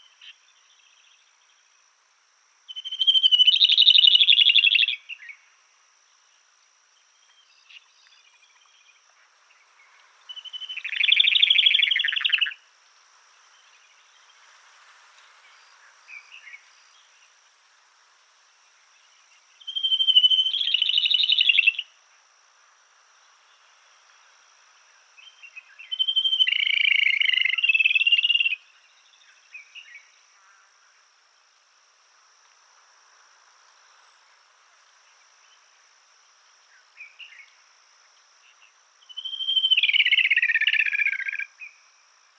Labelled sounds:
Rufous-tailed Robin (Larvivora sibilans)
- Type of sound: subsong